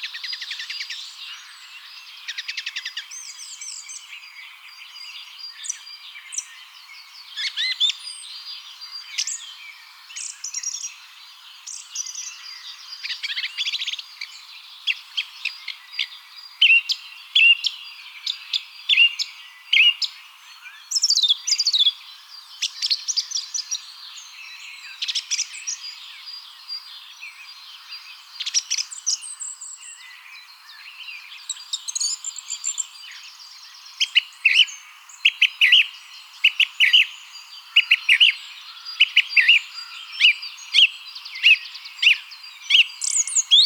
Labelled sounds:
Song Thrush (Turdus philomelos)
- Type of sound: song